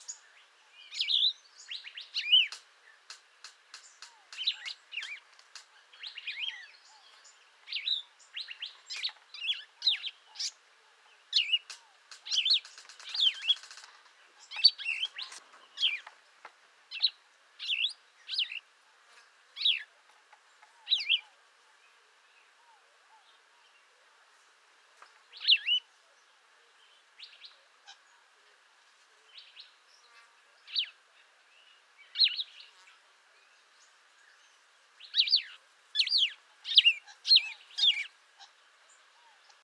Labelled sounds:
Plumbeous Vireo (Vireo plumbeus)
- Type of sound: song